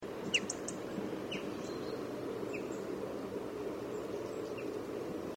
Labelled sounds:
Common Chaffinch (Fringilla coelebs)
- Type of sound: flight call
- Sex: female
- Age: adult
- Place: Esparreguera, Baix Llobregat, Catalunya, Spain
- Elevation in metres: 240
- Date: 2021-01-16 12:00